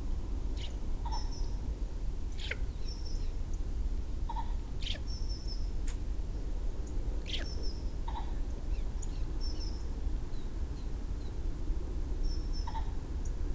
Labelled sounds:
Common Pheasant (Phasianus colchicus)
- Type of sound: call